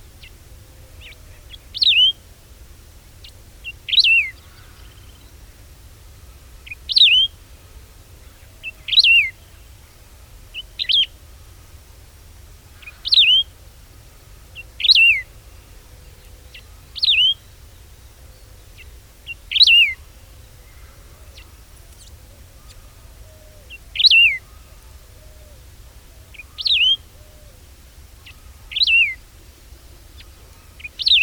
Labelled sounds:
Wedge-tailed Grass Finch (Emberizoides herbicola)
- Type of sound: song